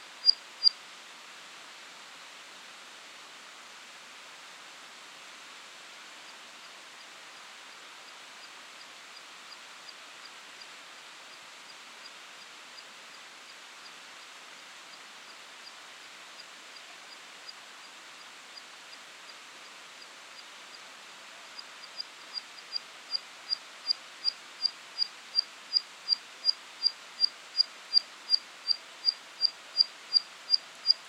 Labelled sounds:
Neddicky (Cisticola fulvicapilla)
- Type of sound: song